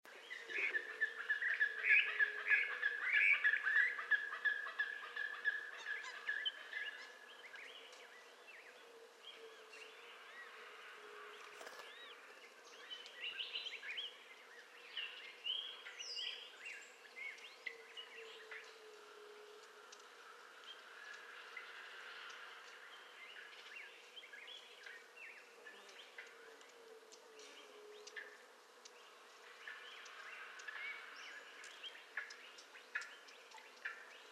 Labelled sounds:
Rufous-bellied Chachalaca (Ortalis wagleri)
- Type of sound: call
- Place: Cañón Cieneguilla, Alamos, Sonora, MX, Mexico
- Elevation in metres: 400
- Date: 2018-05-14 07:42
- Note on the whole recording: tuck series